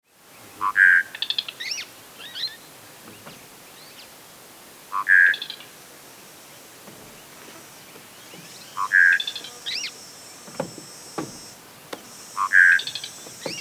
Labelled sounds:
Red-naped Bushshrike (Laniarius ruficeps)
- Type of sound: call
- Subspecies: rufinuchalis
- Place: Tsavo West National Park, Kenya
- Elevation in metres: 650
- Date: 2017-04-03 09:30
- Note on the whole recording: All my recordings of this species at this location/time are the same pair of birds